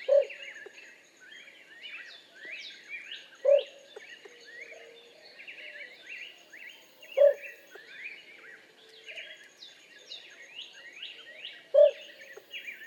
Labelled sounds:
Russet-crowned Motmot (Momotus mexicanus)
- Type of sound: call